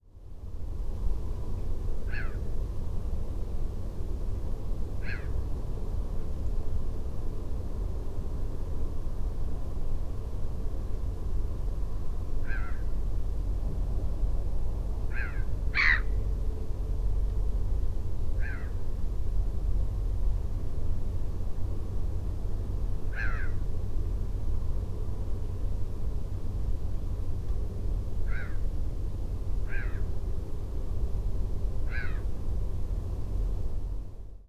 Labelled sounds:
Black-headed Gull (Chroicocephalus ridibundus)
- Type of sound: nocturnal flight call
- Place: Feuguerolles-Bully (Feuguerolles bourg), Calvados, Normandie, France
- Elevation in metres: 60
- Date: 2023-06-12 23:24